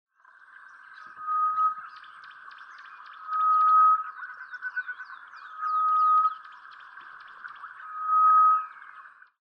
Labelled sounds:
Grey-headed Bushshrike (Malaconotus blanchoti)
- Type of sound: song
- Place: Kurisa Moya, Tzaneen, Limpopo, South Africa
- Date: 2013-02-06 08:00